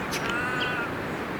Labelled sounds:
Little Egret (Egretta garzetta)
- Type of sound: call
- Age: adult
- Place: PN Ria Formosa, Lacém, Tavira, Faro, Portugal
- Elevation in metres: 0
- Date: 2019-10-27 07:23